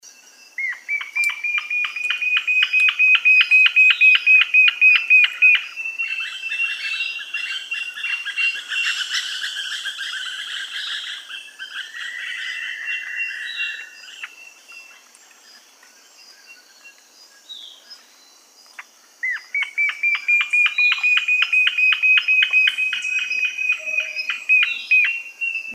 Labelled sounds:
Blue-necked Jacamar (Galbula cyanicollis)
- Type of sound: song
- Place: Cristalino Jungle Lodge, MT, Brazil
- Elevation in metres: 250
- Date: 2009-08-23 07:00